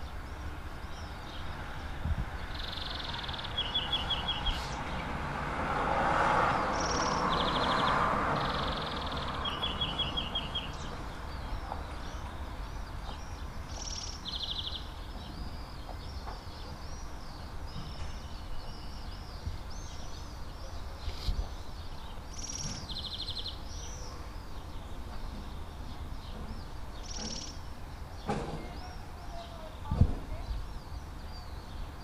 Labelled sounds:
European Greenfinch (Chloris chloris)
- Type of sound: song